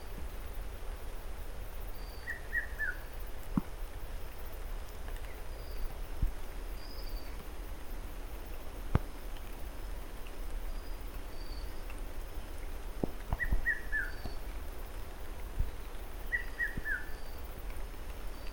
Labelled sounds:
Red-chested Cuckoo (Cuculus solitarius)
- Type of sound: song
- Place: Rwenzori Mountains, Western Region, Uganda
- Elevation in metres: 1900
- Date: 2023-06-26 10:30